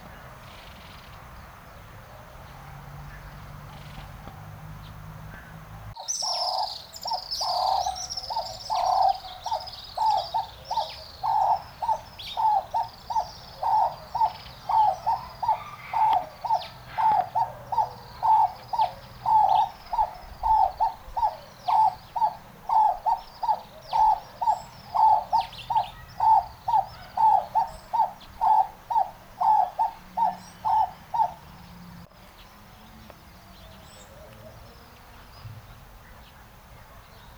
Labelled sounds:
Ring-necked Dove (Streptopelia capicola)
- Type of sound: call